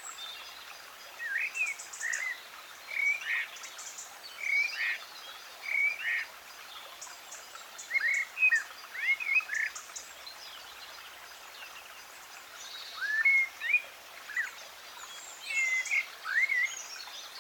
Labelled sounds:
Common Blackbird (Turdus merula)